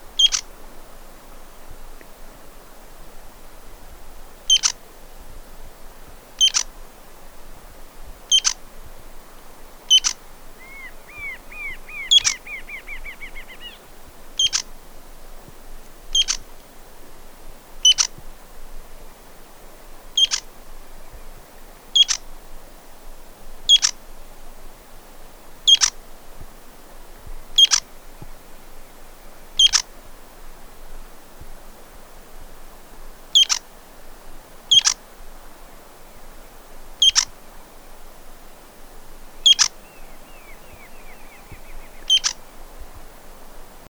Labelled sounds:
Grey-backed Tachuri (Polystictus superciliaris)
- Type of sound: song